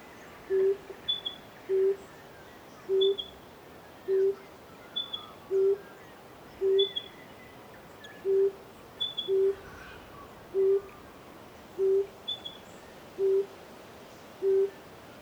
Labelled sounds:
Brush Bronzewing (Phaps elegans)
- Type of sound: song